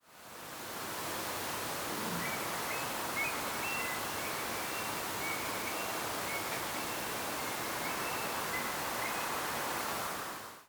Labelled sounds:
Eurasian Stone-curlew (Burhinus oedicnemus)
- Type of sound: nocturnal flight call, song
- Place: Santa Maria, Mato Santo Espírito(near Tavira), Tavira, Faro, Portugal
- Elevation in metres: 30
- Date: 2020-03-11 00:01